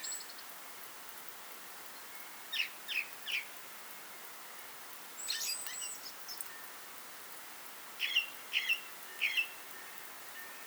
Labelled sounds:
Ring Ouzel (Turdus torquatus)